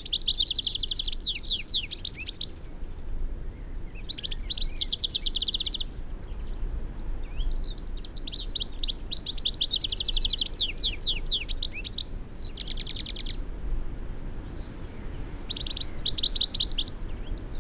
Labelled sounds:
European Goldfinch (Carduelis carduelis)